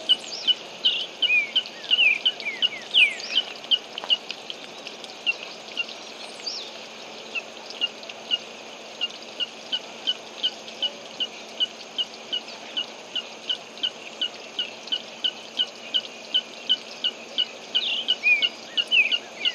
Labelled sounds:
Paint-billed Crake (Neocrex erythrops)
- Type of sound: song